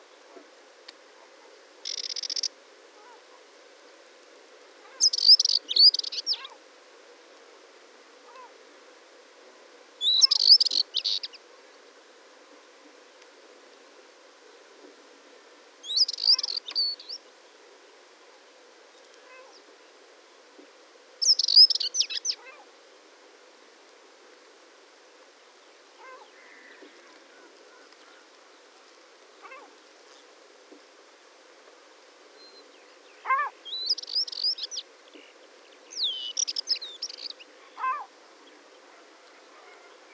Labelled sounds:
Spectacled Warbler (Curruca conspicillata)
- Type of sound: call, song
- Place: Saintes-Maries-de-la-Mer, Bouches-du-Rhône, Provence-Alpes-Côte d'Azur, France
- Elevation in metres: 0
- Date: 2021-03-28 08:30